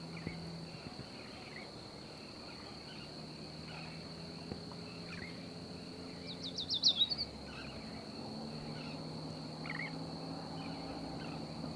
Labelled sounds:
Mangrove Warbler (Setophaga petechia)
- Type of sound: song